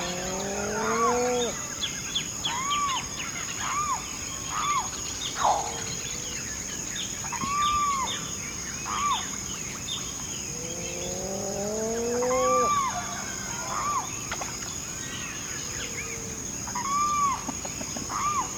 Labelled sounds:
Rufescent Tiger Heron (Tigrisoma lineatum)
- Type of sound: song